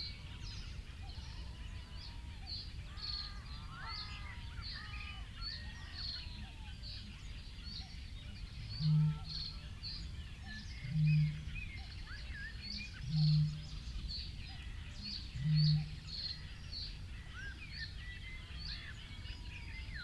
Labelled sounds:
Eurasian Bittern (Botaurus stellaris)
- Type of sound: song